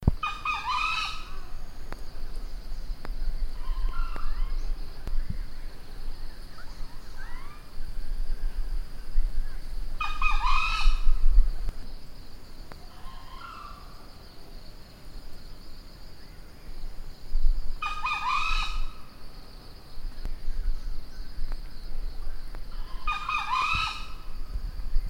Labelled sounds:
Green Junglefowl (Gallus varius)
- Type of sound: song
- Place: Kisol, Flores, Indonesia
- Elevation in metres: 160
- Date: 2015-08-02 07:30